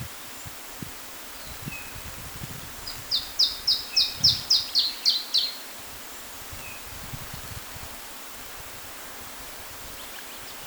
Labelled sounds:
Iberian Chiffchaff (Phylloscopus ibericus)
- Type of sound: song